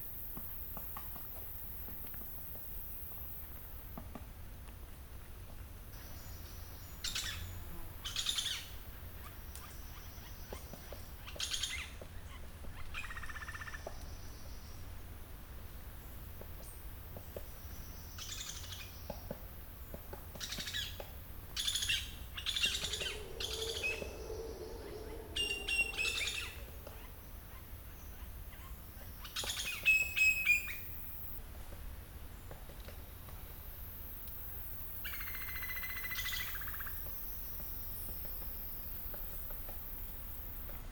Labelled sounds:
Cinnamon Woodpecker (Celeus loricatus)
- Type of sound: call, drumming, song
- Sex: female, male
- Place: Pipeline Road, Soberania National Park, Panama
- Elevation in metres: 70
- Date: 2017-03-09 10:36
- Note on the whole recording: Four Cinnamon Woodpeckers (presumably a family group) were calling and singing as they drummed (e.g., 0:01, 0:10, 0:14) and pecked (e.g., 0:09, 0:16, 0:20) while foraging. Here they voiced three types of songs: (e.g., 1:27, 1:55, 2:13). I shortened this recording to meet XC length requirements, thereby taking out several minutes that included lots of pecking and small amounts of singing